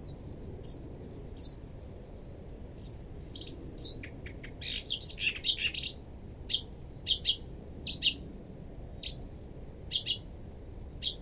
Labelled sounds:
Marsh Warbler (Acrocephalus palustris)
- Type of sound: song